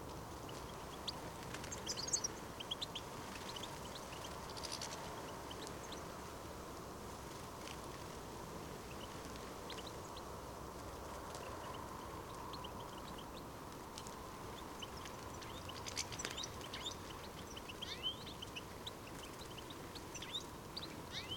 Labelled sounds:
European Goldfinch (Carduelis carduelis)
- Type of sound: call